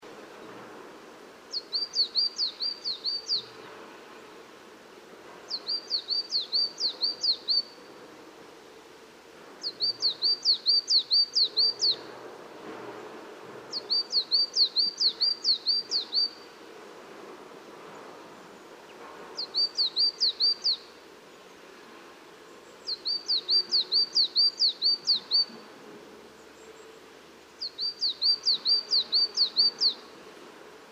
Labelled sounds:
Coal Tit (Periparus ater)
- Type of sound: song
- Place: Navàs, El Bages, Catalunya, Spain
- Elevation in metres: 550
- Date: 2020-12-15 11:30